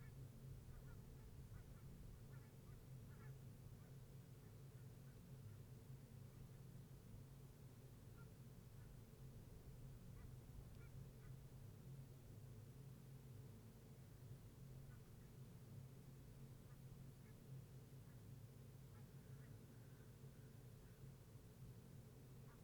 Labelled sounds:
Barnacle Goose (Branta leucopsis)
- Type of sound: nocturnal flight call